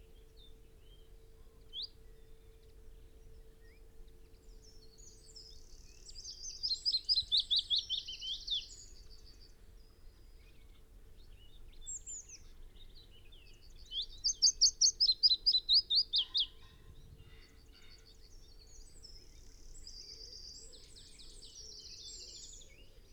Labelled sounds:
Willow Warbler (Phylloscopus trochilus)